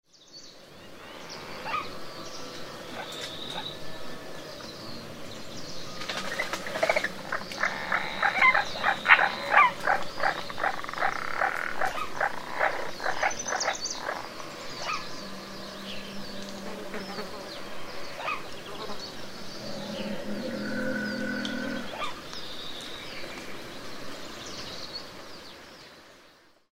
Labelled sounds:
Bruce's Green Pigeon (Treron waalia)
- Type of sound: call
- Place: Wadi Darbat, Dhofar, Oman
- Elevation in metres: 280
- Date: 2014-01-04 08:31
- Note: Individual foraging in top strata of fig trees in riverine forest. Recording Equipment: Telinga Pro 7 Stereo Dat Mic, Sounddevices 702